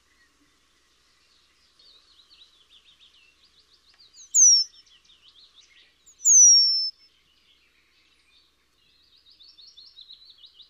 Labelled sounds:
Eurasian Penduline Tit (Remiz pendulinus)
- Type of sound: call